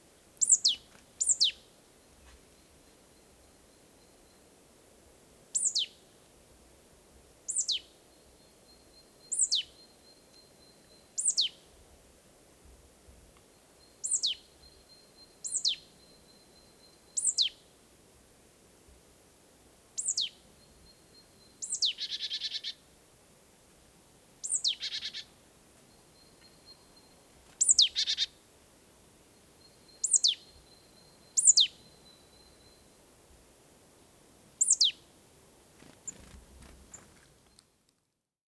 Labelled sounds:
Marsh Tit (Poecile palustris)
- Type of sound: call